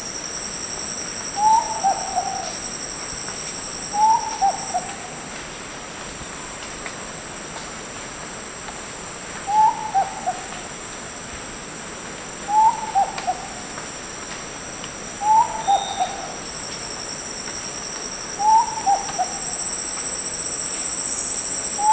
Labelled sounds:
Dusky Pigeon (Patagioenas goodsoni)